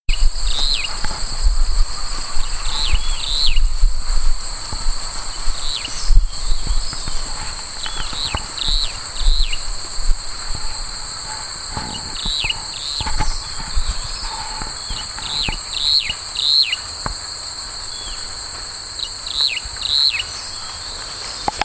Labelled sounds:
Javan Bush Warbler (Locustella montis)
- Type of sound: song
- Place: Sukasada, Kabupaten Buleleng, Bali, Indonesia
- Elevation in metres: 1300
- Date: 2018-08-26 09:30